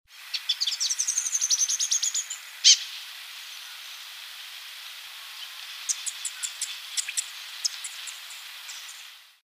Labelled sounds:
Guira Tanager (Hemithraupis guira)
- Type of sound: song
- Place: Acambuco, Tartagal, Salta, Argentina
- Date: 2005-03-25